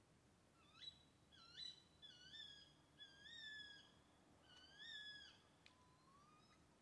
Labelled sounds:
Tawny Owl (Strix aluco)
- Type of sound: call
- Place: Culemborg, Culemborg, Gelderland, Netherlands
- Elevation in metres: 0
- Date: 2018-09-04 22:30